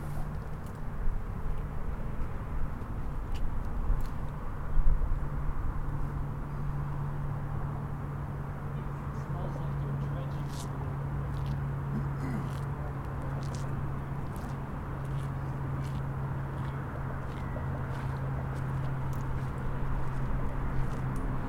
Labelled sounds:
Yellow-crowned Night Heron (Nyctanassa violacea)
- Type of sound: call